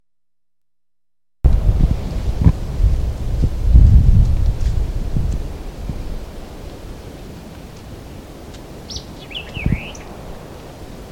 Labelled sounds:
White-eyed Vireo (Vireo griseus)
- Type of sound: song
- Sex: male
- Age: adult
- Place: Kountze, Hardin County, Texas, United States
- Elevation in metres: 30
- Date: 1999-03-17 09:30